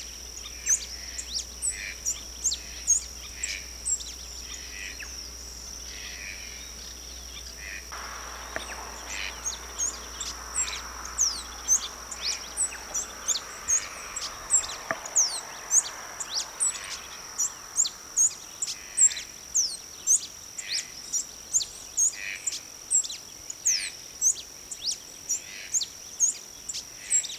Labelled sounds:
Grey-throated Warbling Finch (Microspingus cabanisi)
- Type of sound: song